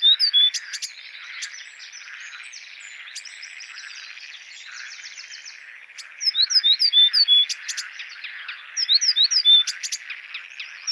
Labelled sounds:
Blyth's Reed Warbler (Acrocephalus dumetorum)